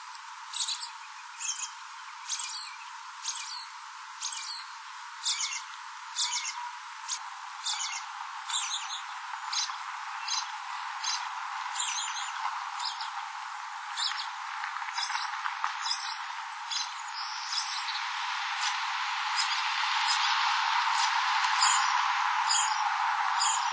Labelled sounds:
American Robin (Turdus migratorius)
- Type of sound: Song